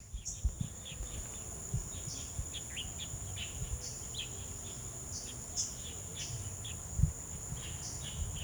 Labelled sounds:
Arctic Warbler (Phylloscopus borealis)
- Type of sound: call
- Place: Yingdar Recreational Farm, Pingtung County, Taiwan
- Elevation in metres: 60
- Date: 2017-11-23 11:25